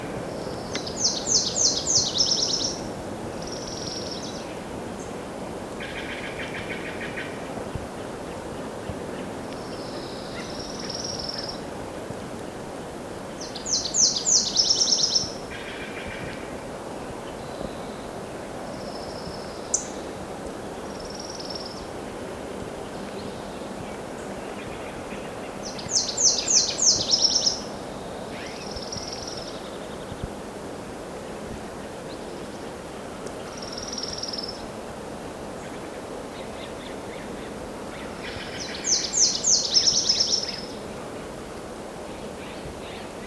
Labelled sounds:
Nashville Warbler (Leiothlypis ruficapilla)
- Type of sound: song
- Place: Foresthill, Placer County, California, United States
- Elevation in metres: 500
- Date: 2022-04-06 08:00